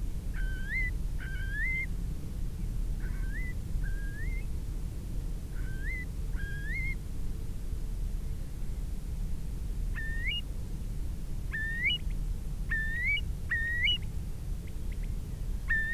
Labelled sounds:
Eurasian Curlew (Numenius arquata)
- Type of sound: call